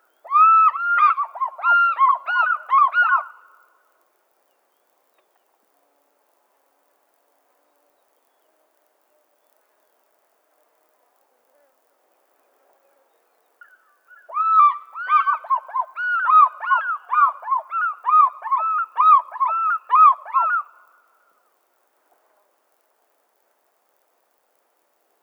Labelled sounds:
African Fish Eagle (Haliaeetus vocifer)
- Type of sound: duet